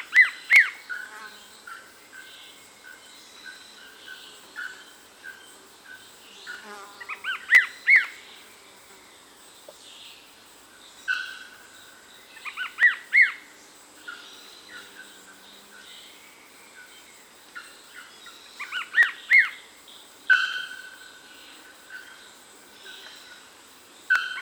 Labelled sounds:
Greyish Mourner (Rhytipterna simplex)